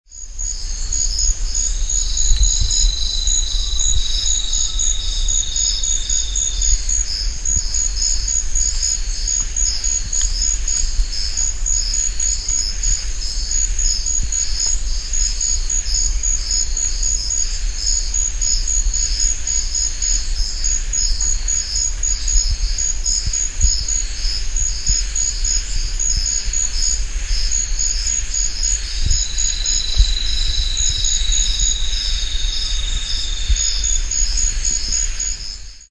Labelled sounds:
Semicollared Puffbird (Malacoptila semicincta)
- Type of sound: song
- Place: Manu Wildlife Centre, Madre de Dios, Peru
- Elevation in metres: 260
- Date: 2010-10-09 08:45
- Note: After playback of call notes